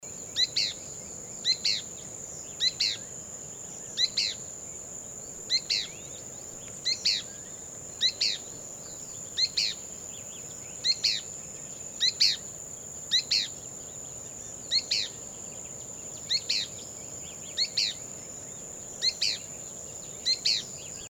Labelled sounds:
Pale-breasted Spinetail (Synallaxis albescens)
- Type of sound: call
- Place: Las Lajas Beach, Chiriqui, Panama
- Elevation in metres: 5
- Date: 2011-06-25